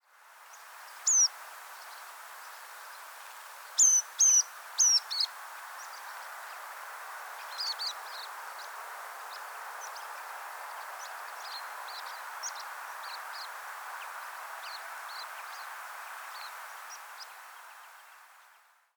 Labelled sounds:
Red-throated Pipit (Anthus cervinus)
- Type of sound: flight call
- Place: Vuosaari, Helsinki, Uusimaa, Finland
- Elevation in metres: 40
- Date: 2021-09-06 08:50